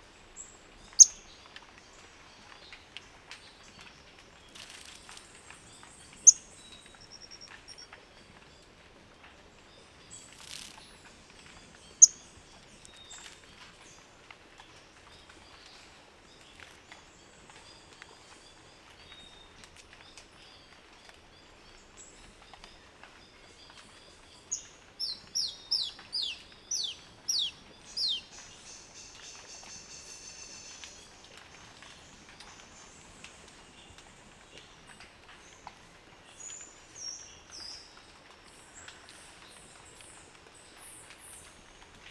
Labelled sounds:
Tawny-breasted Myiobius (Myiobius villosus)
- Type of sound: song